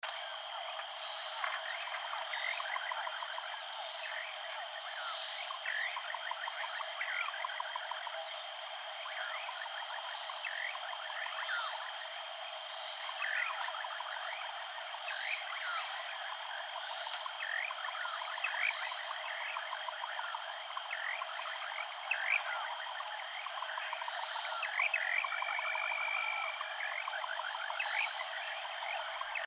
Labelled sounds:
Scissor-tailed Nightjar (Hydropsalis torquata)
- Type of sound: song
- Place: São José dos Campos, São Paulo, Brazil
- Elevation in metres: 600
- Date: 2012-09-19 05:30